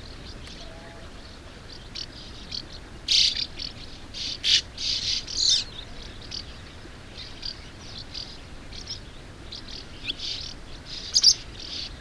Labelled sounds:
Sand Martin (Riparia riparia)